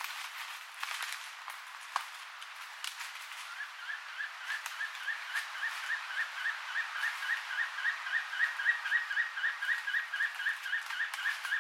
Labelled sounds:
Spotted Puffbird (Bucco tamatia)
- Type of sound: song